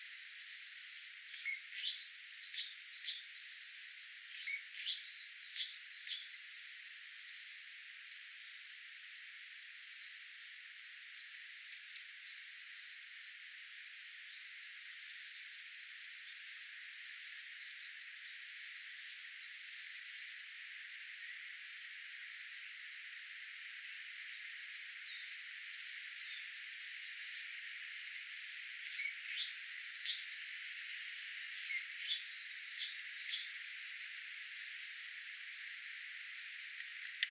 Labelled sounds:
Anna's Hummingbird (Calypte anna)
- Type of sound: song